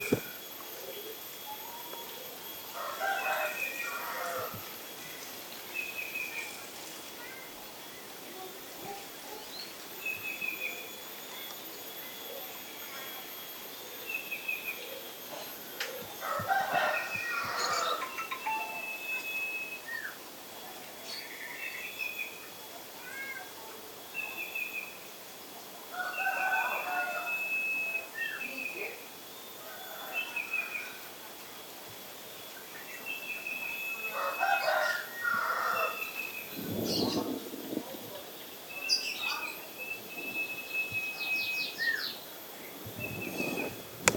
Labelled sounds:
Banded Bay Cuckoo (Cacomantis sonneratii)
- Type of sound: song
- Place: Kecamatan Nyalindung, Kabupaten Sukabumi, Jawa Barat, Indonesia
- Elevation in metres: 800
- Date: 2023-04-14 08:00
- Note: Also domestic chicken in the background